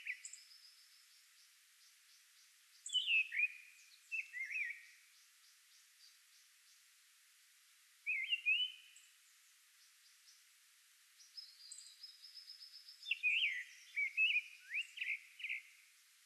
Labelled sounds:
Chinese Thrush (Turdus mupinensis)
- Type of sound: song